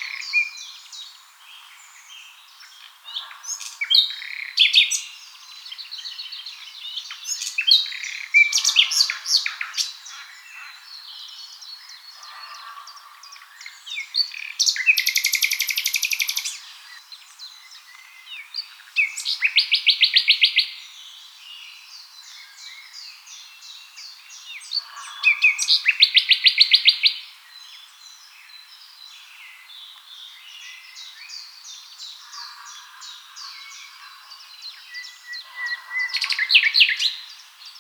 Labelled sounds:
Common Nightingale (Luscinia megarhynchos)
- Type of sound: song